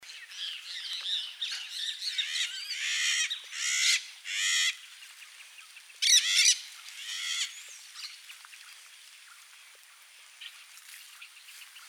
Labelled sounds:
Golden-collared Macaw (Primolius auricollis)
- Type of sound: call
- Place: Estancia El Cutal, Beni Dept, Bolivia
- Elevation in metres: 150
- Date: 2013-09-06 14:30
- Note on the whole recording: Alarm calls from a pair perched about 10m up in a leafless tree in ranch house compound. Flew towards end. Some wind